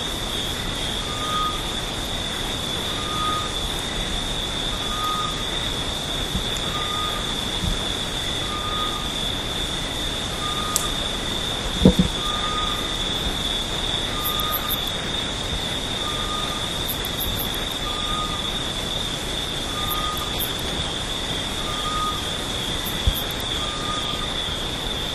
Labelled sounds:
Red-chested Owlet (Glaucidium tephronotum)
- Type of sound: song